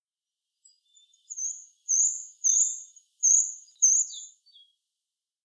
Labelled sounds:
Short-toed Treecreeper (Certhia brachydactyla)
- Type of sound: call
- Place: Essen-Werden, Ruhrgebiet, Nordrhein-Westfalen, Germany
- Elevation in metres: 130
- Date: 2016-02-19 17:34